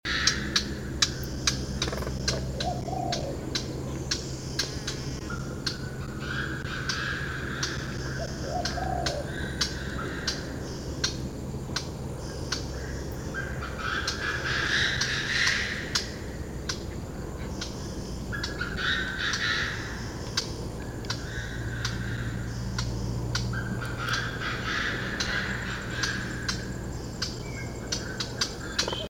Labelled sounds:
Thick-billed Warbler (Arundinax aedon)
- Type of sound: call
- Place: Tmat Boey, Preah Vihear Province, Cambodia
- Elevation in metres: 70
- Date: 2016-12-26 17:00